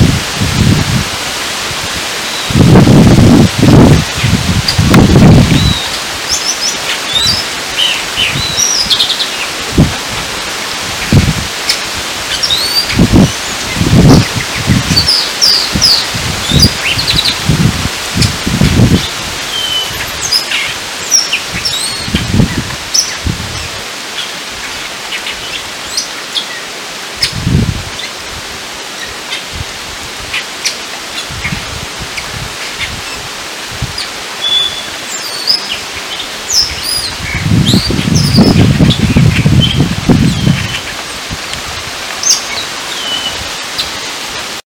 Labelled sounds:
Epaulet Oriole (Icterus cayanensis)
- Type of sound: song